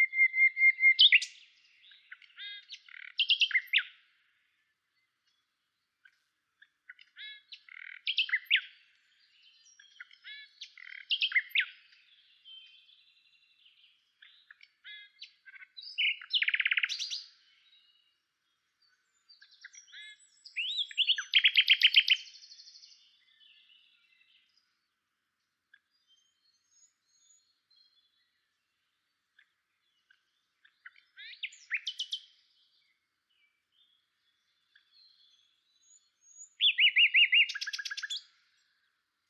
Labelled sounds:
Common Nightingale (Luscinia megarhynchos)
- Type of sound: song